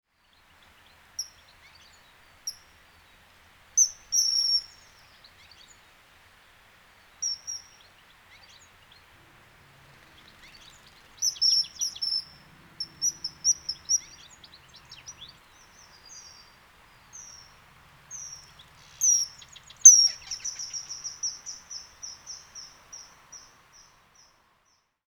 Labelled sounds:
Common Kingfisher (Alcedo atthis)
- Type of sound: call, song
- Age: adult
- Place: Västra Götalands län, Sweden
- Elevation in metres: 90
- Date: 2019-04-22 05:54